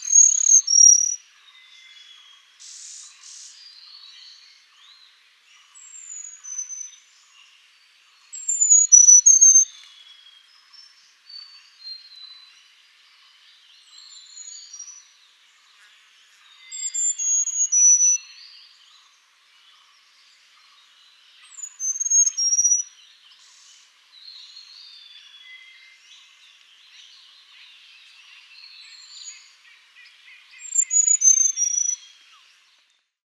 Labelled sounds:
Small Niltava (Niltava macgrigoriae)